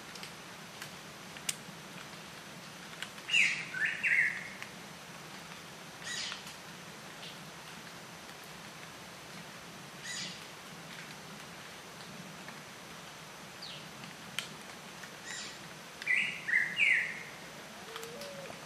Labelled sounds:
Black-throated Grosbeak (Saltator fuliginosus)
- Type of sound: song